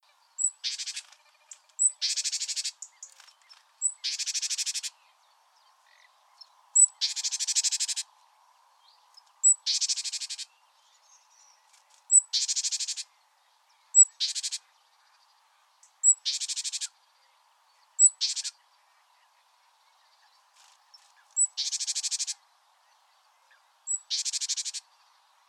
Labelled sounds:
Great Tit (Parus major)
- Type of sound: alarm call
- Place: Vauvert, Gard, Occitanie, France
- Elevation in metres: 0
- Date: 2020-02-23 10:00